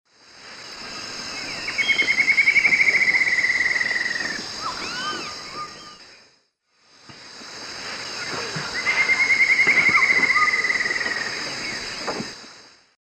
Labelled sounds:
Straight-billed Woodcreeper (Dendroplex picus)
- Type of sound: song
- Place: Sucumbíos: 'La Selva Jungle Lodge', n bank Río Napo, Ecuador
- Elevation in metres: 220